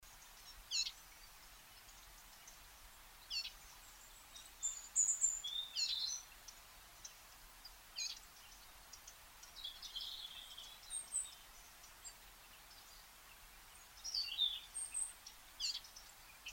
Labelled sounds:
Eurasian Blackcap (Sylvia atricapilla)
- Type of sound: call
- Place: Ervedal, Avis, Portalegre, Portugal
- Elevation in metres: 200
- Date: 2015-10-10 09:00